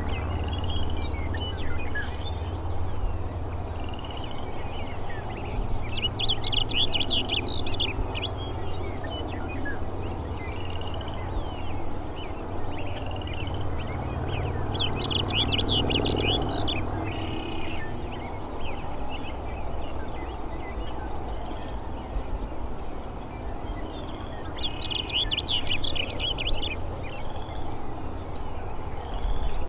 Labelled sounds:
Blue Grosbeak (Passerina caerulea)
- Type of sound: song